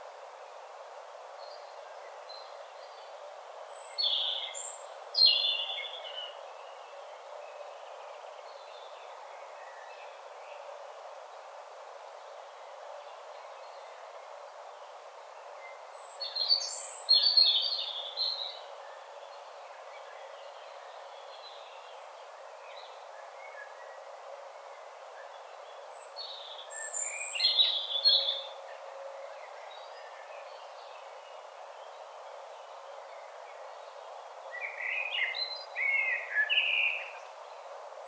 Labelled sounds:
European Robin (Erithacus rubecula)
- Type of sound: song